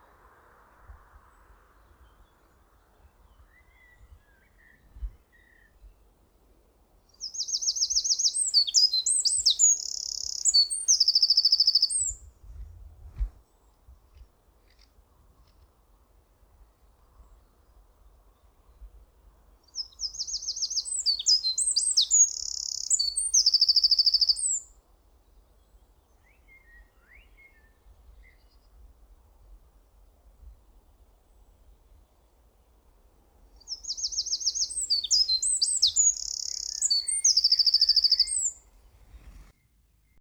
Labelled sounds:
Eurasian Wren (Troglodytes troglodytes)
- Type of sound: song